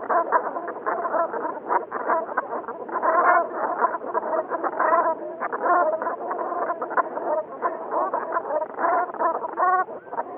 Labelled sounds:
Brant Goose (Branta bernicla)